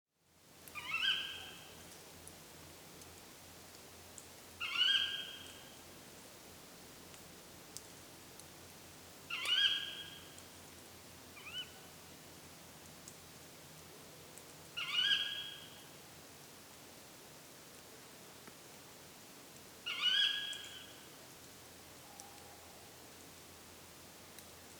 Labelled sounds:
Tawny Owl (Strix aluco)
- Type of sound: call
- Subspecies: willkonskii
- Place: Darkesh, Maneh Va Samalqan, North Khorasan Province, Iran
- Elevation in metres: 1600
- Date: 2022-04-29 23:55